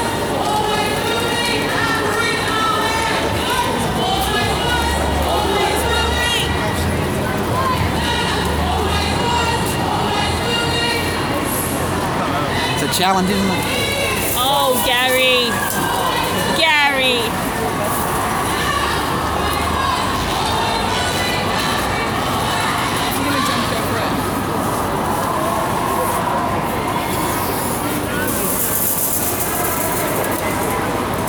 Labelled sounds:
Silver Gull (Chroicocephalus novaehollandiae)
- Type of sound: call